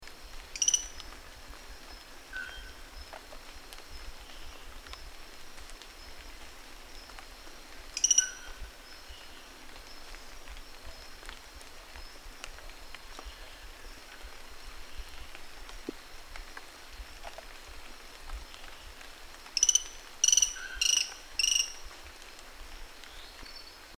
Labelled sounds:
Drab-breasted Bamboo Tyrant (Hemitriccus diops)
- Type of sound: song
- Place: Intervales State Park, São Paulo, Brazil
- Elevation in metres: 850
- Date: 2015-12-08 10:00